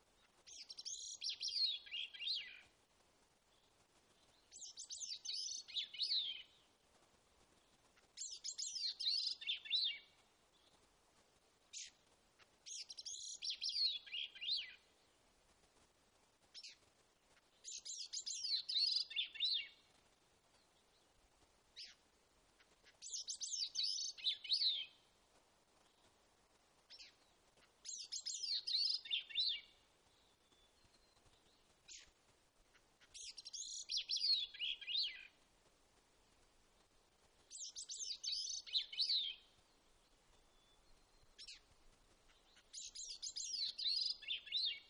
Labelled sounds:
Grey-cheeked Thrush (Catharus minimus)
- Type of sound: song